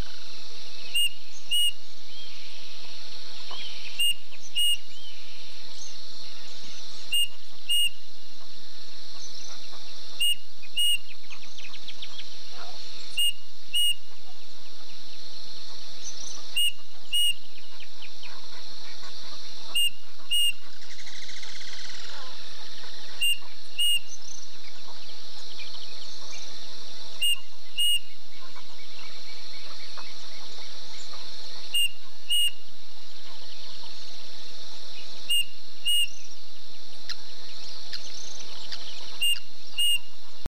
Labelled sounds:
Striped Cuckoo (Tapera naevia)
- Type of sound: song